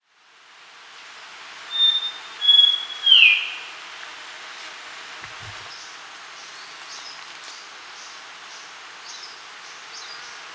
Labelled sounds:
Black-winged Cuckooshrike (Lalage melaschistos)
- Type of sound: song
- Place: Wanautian Phayaphiphak, Khun Tan District, Chiang Rai, Thailand
- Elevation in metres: 1150
- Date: 2023-12-30 12:59